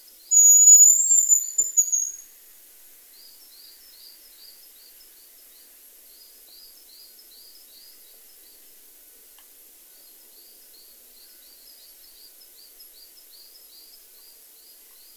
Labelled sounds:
Hazel Grouse (Tetrastes bonasia)